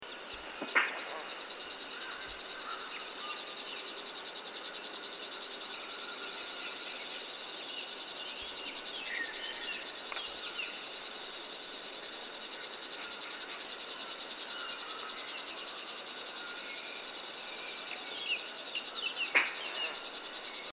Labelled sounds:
Nankeen Night Heron (Nycticorax caledonicus)
- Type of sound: call
- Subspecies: mandibularis
- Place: Isabel Island - 500m sw of Tiratonga village, Solomon Islands
- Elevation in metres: 500
- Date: 2015-09-22 18:18
- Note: Same bird as XC290181